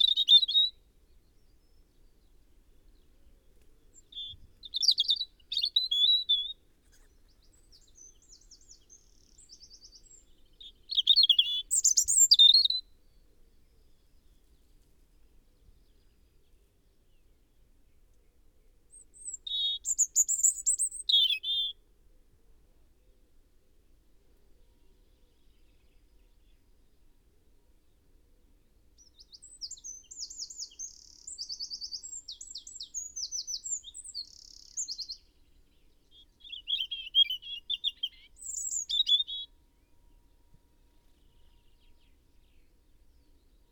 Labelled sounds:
European Robin (Erithacus rubecula)
- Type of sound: song